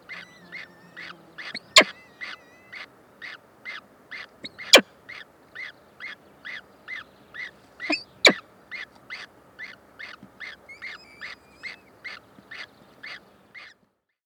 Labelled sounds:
Peregrine Falcon (Falco peregrinus)